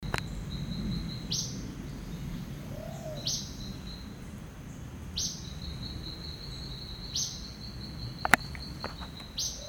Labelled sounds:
Acadian Flycatcher (Empidonax virescens)
- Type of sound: song
- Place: Escuque, Trujillo., Venezuela
- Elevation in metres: 1400
- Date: 2018-03-17 12:54